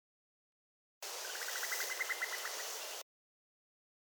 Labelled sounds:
Common Cuckoo (Cuculus canorus)
- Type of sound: call
- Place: Gmina Powidz (near Ostrowo), Powiat słupecki, wielkopolskie, Poland
- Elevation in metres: 100
- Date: 2020-06-06 07:00